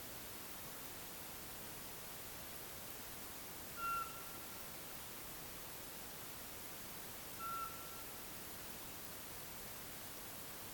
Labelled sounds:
Eurasian Pygmy Owl (Glaucidium passerinum)
- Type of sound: song